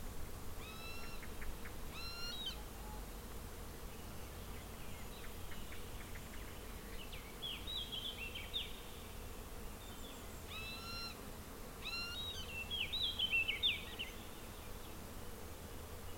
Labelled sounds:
Common Buzzard (Buteo buteo)
- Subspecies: harterti
- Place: Funchal, Madeira, Portugal
- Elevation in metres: 750
- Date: 2018-07-24 13:30